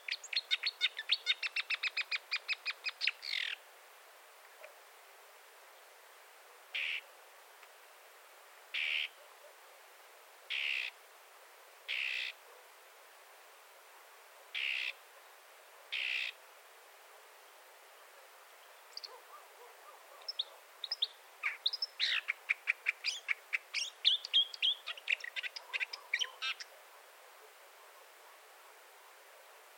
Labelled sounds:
Marsh Warbler (Acrocephalus palustris)
- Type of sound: song